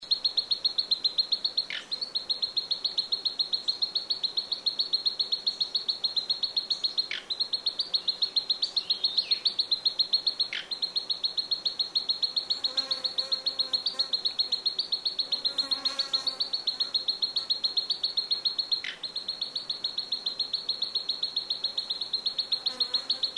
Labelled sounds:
Collared Bush Robin (Tarsiger johnstoniae)
- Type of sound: call
- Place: Alishan Township, Chiayi County, Taiwan Province, Taiwan
- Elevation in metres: 2900
- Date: 2015-06-28 08:54